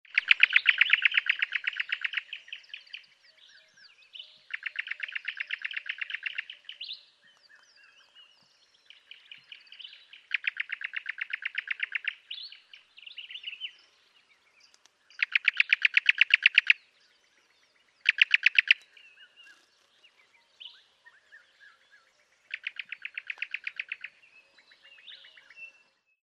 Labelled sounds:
Rudd's Apalis (Apalis ruddi)
- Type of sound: song
- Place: Mkhuze Game Reserve, Kwazulu-Natal, South Africa
- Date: 2014-11-04 08:00